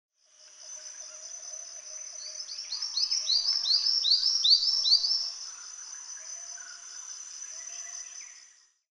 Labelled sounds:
Black-winged Flycatcher-shrike (Hemipus hirundinaceus)